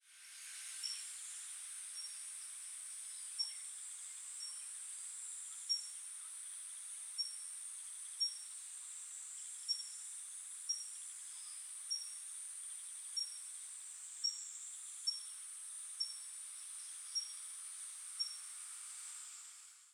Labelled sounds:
Pale-legged Leaf Warbler (Phylloscopus tenellipes)
- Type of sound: call
- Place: Kala Pathar, Andaman and Nicobar Islands, India
- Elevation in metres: 80
- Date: 2022-12-16 06:00